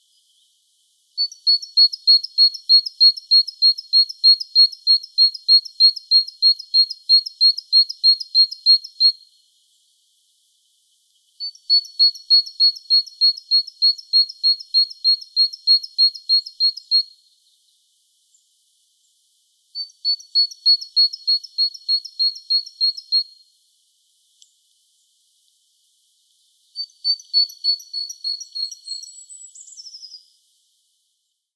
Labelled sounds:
Great Tit (Parus major)
- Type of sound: song